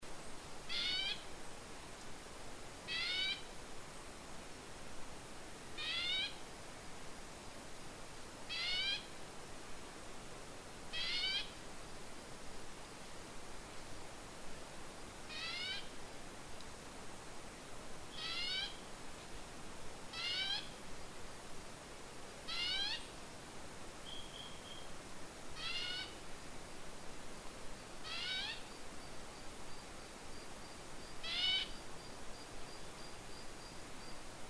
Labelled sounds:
Slaty-backed Nightingale-Thrush (Catharus fuscater)
- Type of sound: call
- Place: Cerro Chucanti, Darien Province, Panama
- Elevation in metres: 1300
- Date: 2008-02-27 09:00